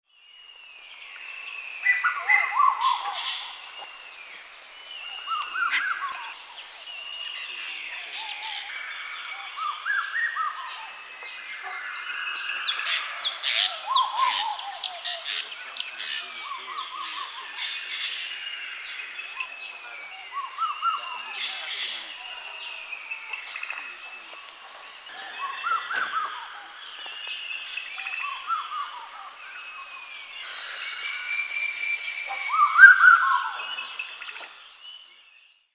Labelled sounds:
Black-billed Koel (Eudynamys melanorhynchus)
- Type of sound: song
- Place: Toraut, Sulawesi, Indonesia
- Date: 2006-10-10